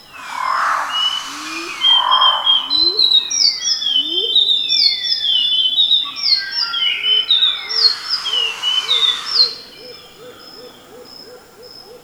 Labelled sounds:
Ochre-breasted Catbird (Ailuroedus stonii)
- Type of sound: call